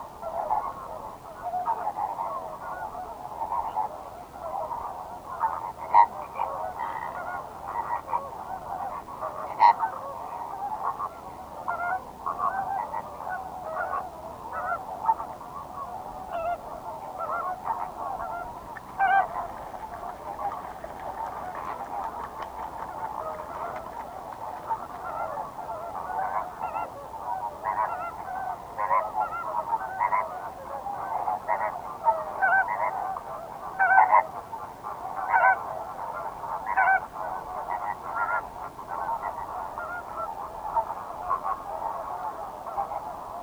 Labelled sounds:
Greater Flamingo (Phoenicopterus roseus)
- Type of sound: call